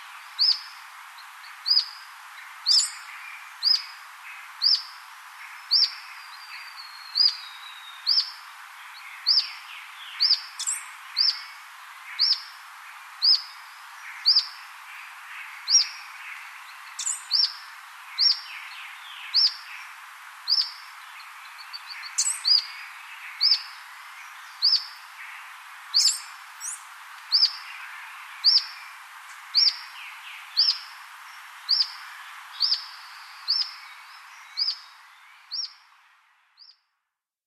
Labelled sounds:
Rough-legged Tyrannulet (Phyllomyias burmeisteri)
- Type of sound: call